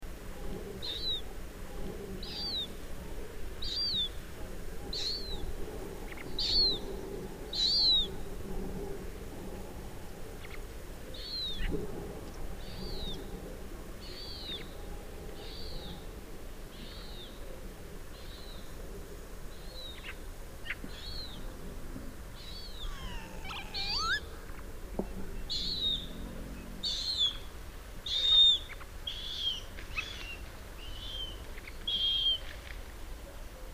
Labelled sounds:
Western Marsh Harrier (Circus aeruginosus)
- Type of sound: begging call, flight call
- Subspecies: aeruginosus
- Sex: female
- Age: adult
- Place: Nadrybie Lake after landslides in the mine called Baltic, Poland
- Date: 2012-04-23 12:40
- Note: call female in the flight - on approaching male bringing food